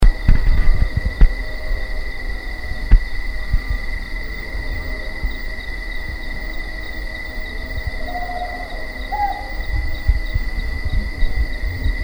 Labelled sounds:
Tropical Screech Owl (Megascops choliba)
- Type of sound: call
- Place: Soata (Reserva de Aves para Amazilia castaneiventris y Macroagelaius), Colombia
- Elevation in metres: 1800
- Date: 2012-02-08 20:05